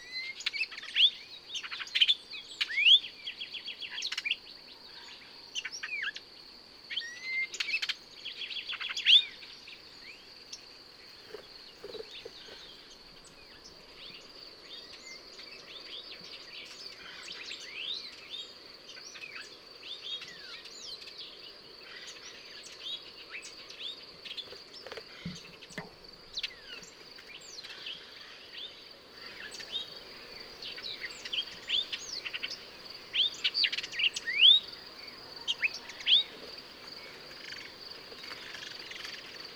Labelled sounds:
Hooded Oriole (Icterus cucullatus)
- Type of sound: dawn song